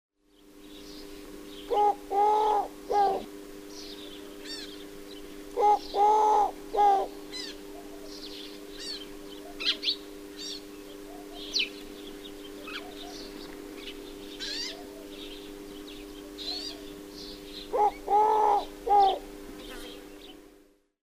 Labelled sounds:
Eurasian Collared Dove (Streptopelia decaocto)
- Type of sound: song
- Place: Oman, Mudayy
- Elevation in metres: 550
- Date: 2023-01-24 09:30
- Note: Very hoarse song